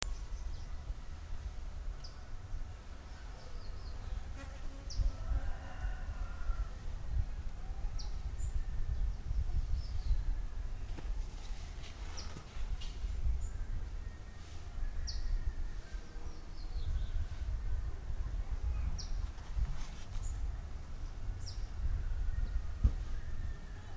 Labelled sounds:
Rufous-collared Sparrow (Zonotrichia capensis)
- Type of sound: call
- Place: Urubamba, Cuzco, Peru
- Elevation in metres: 2885